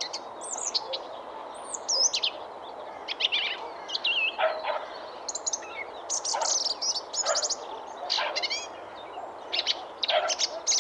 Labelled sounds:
Song Thrush (Turdus philomelos)